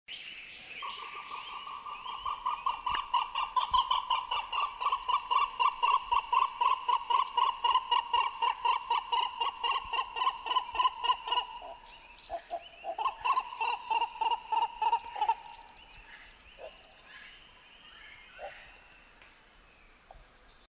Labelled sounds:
Green Ibis (Mesembrinibis cayennensis)
- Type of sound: call
- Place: Damani Wetlands, Panama
- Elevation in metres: 5
- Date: 2011-10-28
- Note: Bird in flight, then settling on branch of tree